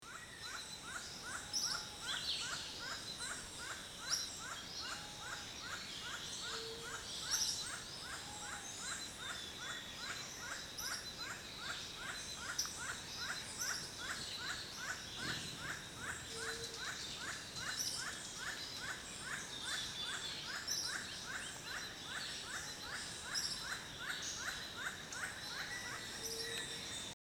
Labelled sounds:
Groove-billed Toucanet (Aulacorhynchus sulcatus)
- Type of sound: song
- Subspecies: erythrognathus
- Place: Cerro Humo, Paria Peninsula, Venezuela
- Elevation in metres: 700
- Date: 2014-08-02 09:00
- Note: bird singing in primary forest on the trail to Cerro Humo